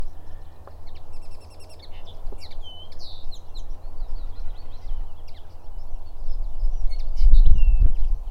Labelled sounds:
Common Linnet (Linaria cannabina)
- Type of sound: song
- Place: Five Mile Point, Ireland
- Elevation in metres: 0
- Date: 2021-06-01 08:30